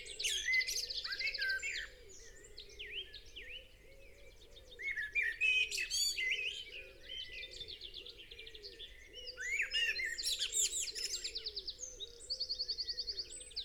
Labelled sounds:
Common Blackbird (Turdus merula)
- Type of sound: song